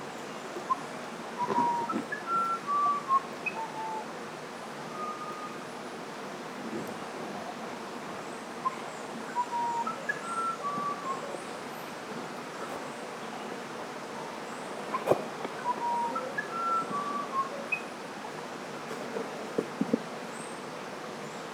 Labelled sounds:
Musician Wren (Cyphorhinus arada)